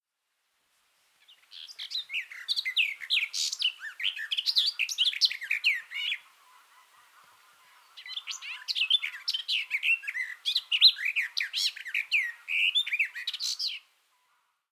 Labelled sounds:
Garden Warbler (Sylvia borin)
- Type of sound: song
- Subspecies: borin
- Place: Polder Blokland, Montfoort, Utrecht, Netherlands
- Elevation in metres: 0
- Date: 2022-04-28 09:36
- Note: Opname iets versterkt, high-passfilter gebruikt